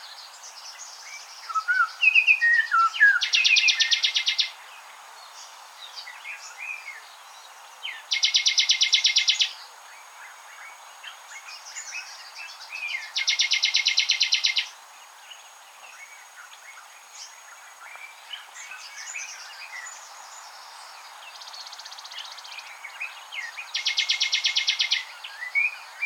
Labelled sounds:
Rwenzori Hill Babbler (Sylvia atriceps)
- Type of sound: song